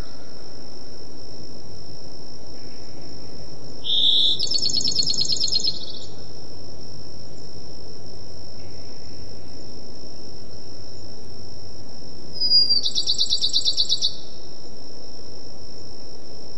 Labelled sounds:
Bachman's Sparrow (Peucaea aestivalis)
- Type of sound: song